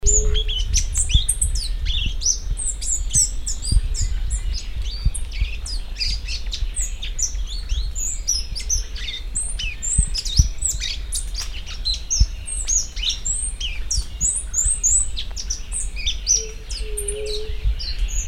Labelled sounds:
Fawn-breasted Tanager (Pipraeidea melanonota)
- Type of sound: song
- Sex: male
- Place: Córrego Bebedouro, Patrocínio, Minas Gerais state, Brazil
- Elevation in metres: 1000
- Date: 2008-07-30 10:15